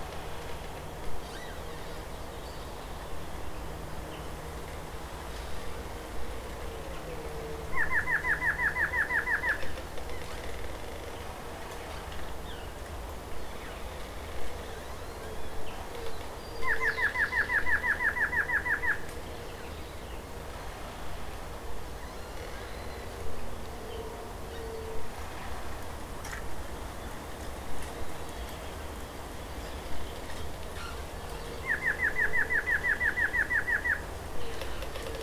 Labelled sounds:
Variable Antshrike (Thamnophilus caerulescens)
- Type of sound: song